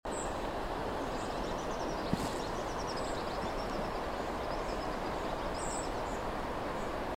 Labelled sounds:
Mountain Swiftlet (Aerodramus hirundinaceus)
- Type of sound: flight call
- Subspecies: hirundinaceus
- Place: 'Ambua Lodge', Southern Highlands, Papua New Guinea
- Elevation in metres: 2100
- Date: 2013-07-15 08:00
- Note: A circling twittering flock with Great Woodswallows nearby